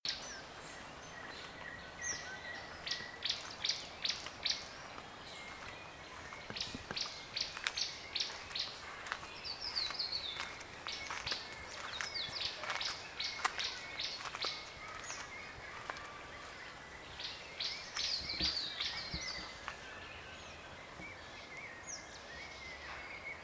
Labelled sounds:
Grey-backed Camaroptera (Camaroptera brevicaudata)
- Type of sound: song
- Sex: male
- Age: adult
- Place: Yaounde, Bastos, near to WWF headquarters, Cameroon
- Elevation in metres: 800
- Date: 2019-02-28 07:00
- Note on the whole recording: Same male as XC530127, but eleven minutes later